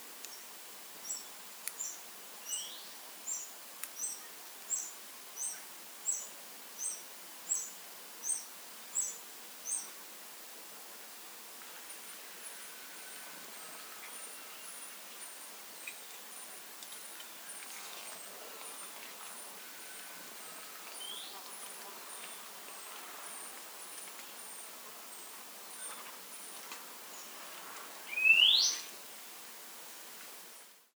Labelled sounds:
Chestnut-capped Piha (Lipaugus weberi)
- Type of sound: song